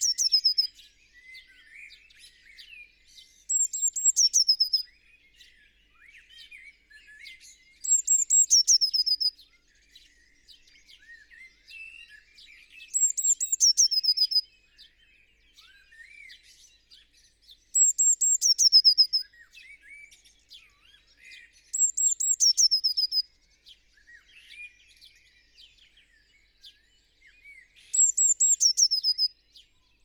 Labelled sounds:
Eurasian Blue Tit (Cyanistes caeruleus)